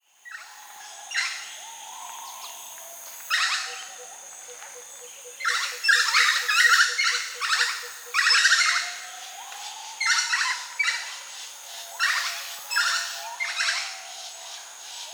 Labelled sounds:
Great Slaty Woodpecker (Mulleripicus pulverulentus)
- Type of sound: flight call, song
- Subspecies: harterti
- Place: Mersing (near Kahang), Johor, Malaysia
- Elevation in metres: 260
- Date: 2017-08-18 08:00